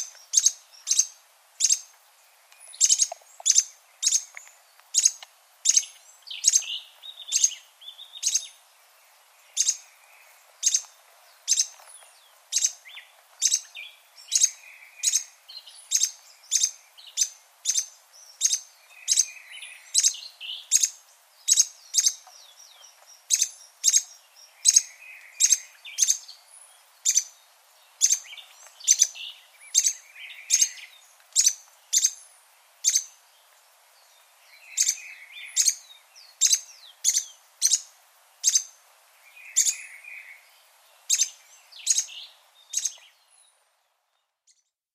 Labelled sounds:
Pallid Spinetail (Cranioleuca pallida)
- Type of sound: call